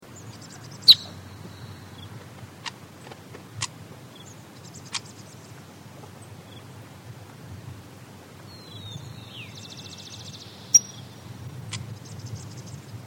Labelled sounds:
Slender-billed Finch (Xenospingus concolor)
- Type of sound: Calls, several types
- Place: Tile, Chile
- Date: 1997-11-20 8:58